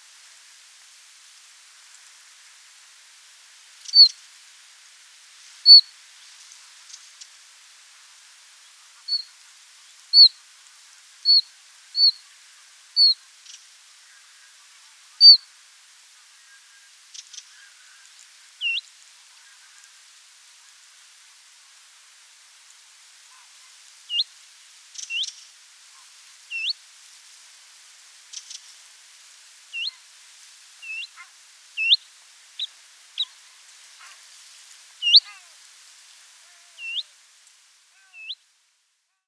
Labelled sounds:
Bluethroat (Luscinia svecica)
- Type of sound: call